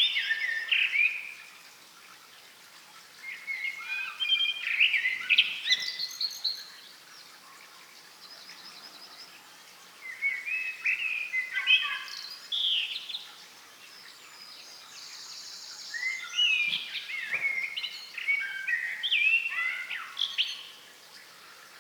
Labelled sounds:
Common Blackbird (Turdus merula)
- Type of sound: song